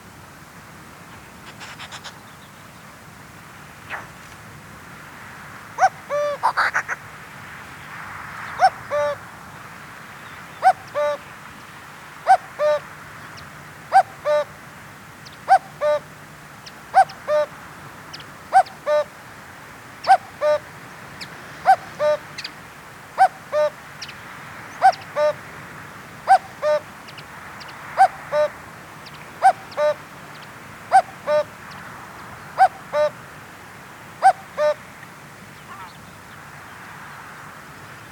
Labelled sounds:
Common Cuckoo (Cuculus canorus)
- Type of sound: song
- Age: adult
- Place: Ringhals udde, Värö, Sweden
- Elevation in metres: 10
- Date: 2022-05-22 08:00